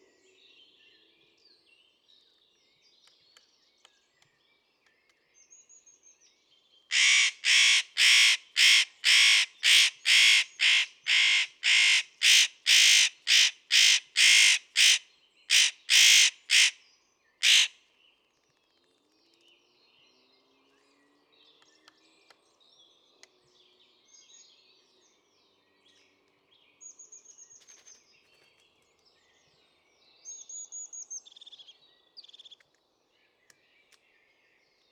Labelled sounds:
Spotted Nutcracker (Nucifraga caryocatactes)